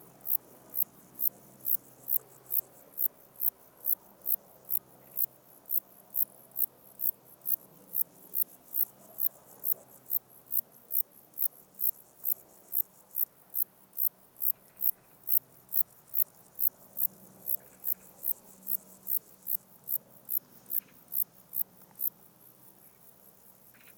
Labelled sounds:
Basque Bush-cricket (Zeuneriana abbreviata)
- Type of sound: calling song
- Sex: male
- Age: adult
- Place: (Pyrénées Atlantiques) Buzy, Tourbiere d’ Ourte et Serruse, 24VII2021 loc 1, France
- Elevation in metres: 368
- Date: 2021-07-24 13:59